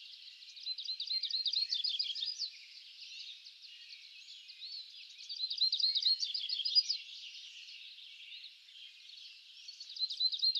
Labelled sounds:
Audubon's Warbler (Setophaga auduboni)
- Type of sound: song